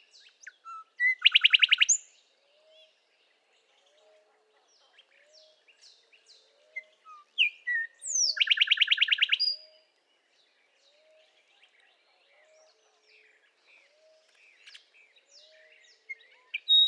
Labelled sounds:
Sinaloa Wren (Thryophilus sinaloa)
- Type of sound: song